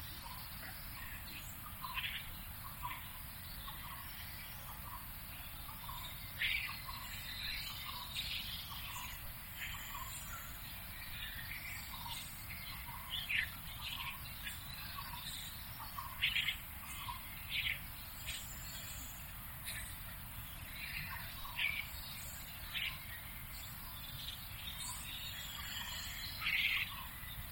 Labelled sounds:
Siberian Thrush (Geokichla sibirica)
- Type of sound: call, song
- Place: Mount Kerinci, West Sumatra, Sumatra, Indonesia
- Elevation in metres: 2100
- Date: 2015-02-25 08:00